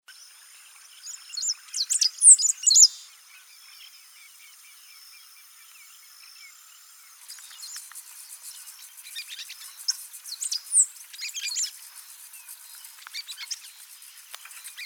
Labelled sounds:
Pampa Finch (Embernagra platensis)
- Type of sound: call, song
- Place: Wet pasture north of Trinidad, Beni dept., Bolivia
- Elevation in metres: 150
- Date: 2008-09-04 08:00
- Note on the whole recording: Natural songs and 'chip' notes from a bird at edge of a rice field beside road